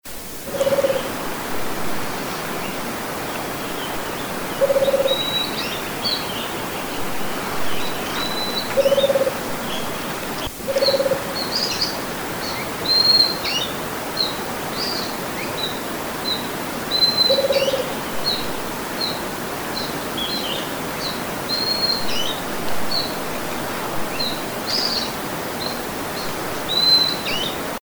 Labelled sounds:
Rufous-capped Motmot (Baryphthengus ruficapillus)
- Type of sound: song
- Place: Sendero Aguas Brancas, Parque Nacional do Itatiaia, Itatiaia, Rio de Janeiro, Brazil
- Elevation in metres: 2400
- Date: 2007-09-16